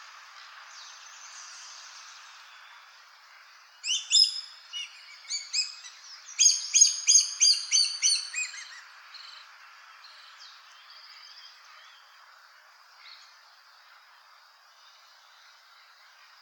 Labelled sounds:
Common Black Hawk (Buteogallus anthracinus)
- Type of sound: song